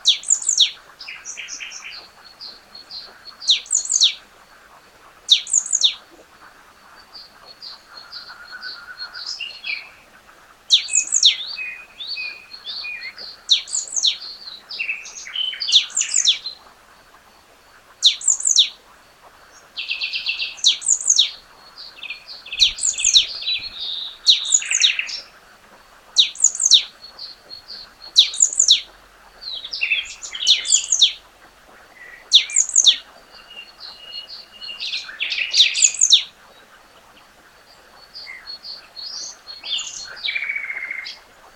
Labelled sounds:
Great Tit (Parus major)
- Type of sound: call